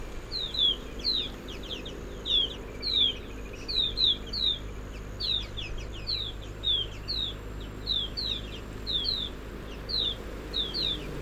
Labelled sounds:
Ashy-bellied White-eye (Zosterops citrinella)
- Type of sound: call
- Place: Tanimbar, nr Kormomolin, Yamdena Island, Maluku, Indonesia
- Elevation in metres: 90
- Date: 2017-08-13 08:30